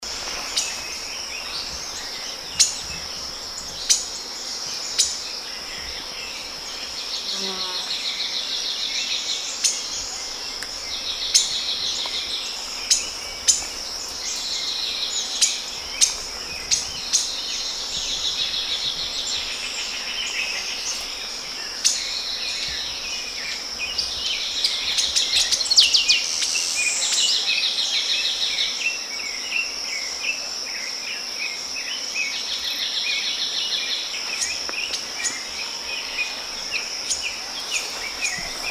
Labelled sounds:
Bannerman's Weaver (Ploceus bannermani)
- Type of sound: call, song
- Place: Mount Oku, Bamenda Highlands, Cameroon
- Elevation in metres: 2200
- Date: 2012-04-05